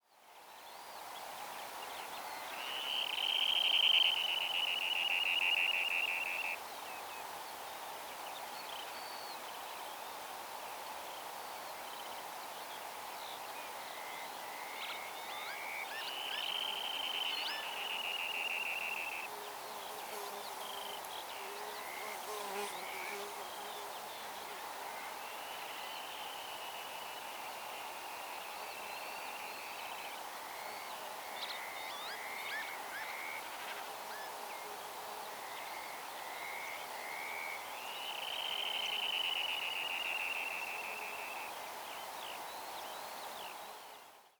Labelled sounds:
Dunlin (Calidris alpina)
- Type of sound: song
- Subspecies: schinzii
- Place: Piirumi, Häädemeeste Parish, Pärnu maakond, Estonia
- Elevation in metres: 0
- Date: 2023-05-12 08:30